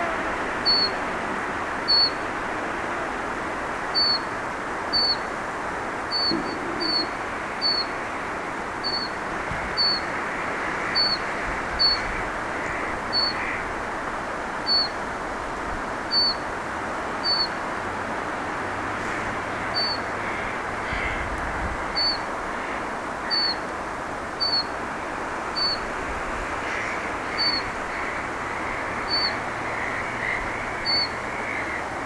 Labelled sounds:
Common Chiffchaff (Phylloscopus collybita)
- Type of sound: call